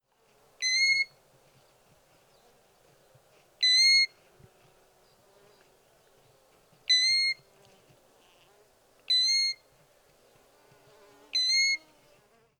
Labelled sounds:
European Golden Plover (Pluvialis apricaria)
- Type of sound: call
- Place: Kvarkush Mountain, Russian Federation
- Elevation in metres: 900
- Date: 2018-07-04 02:30